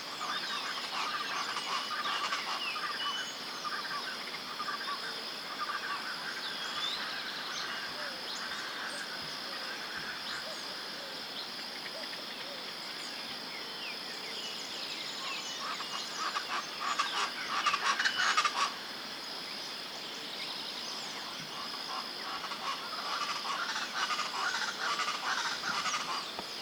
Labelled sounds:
Speckled Chachalaca (Ortalis guttata)